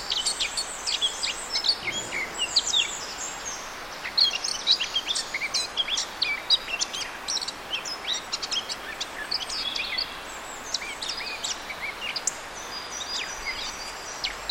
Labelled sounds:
Eurasian Blackcap (Sylvia atricapilla)